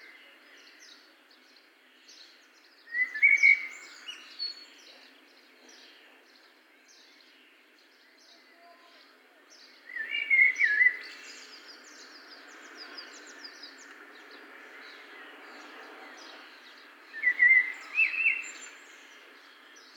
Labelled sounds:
Common Blackbird (Turdus merula)
- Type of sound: song